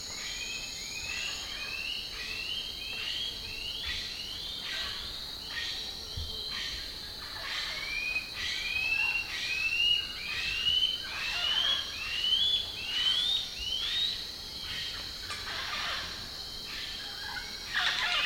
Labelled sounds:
Common Scale-backed Antbird (Willisornis poecilinotus)